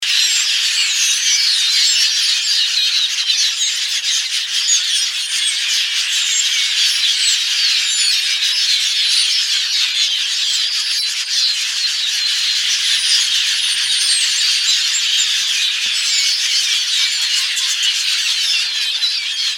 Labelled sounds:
Red-billed Quelea (Quelea quelea)
- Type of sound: call
- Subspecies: aethiopica
- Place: PDs Patch, W of Arusha, Arusha Region, Tanzania
- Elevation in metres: 1400
- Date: 2017-11-07 14:26